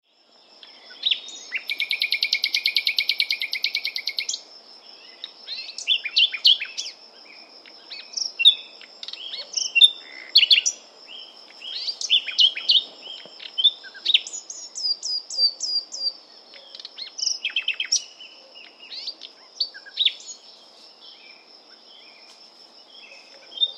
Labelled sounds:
Common Nightingale (Luscinia megarhynchos)
- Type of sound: song
- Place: A Lama longa, Feces de Abaixo, Verín, Galicia, Spain
- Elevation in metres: 380
- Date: 2022-05-13 19:00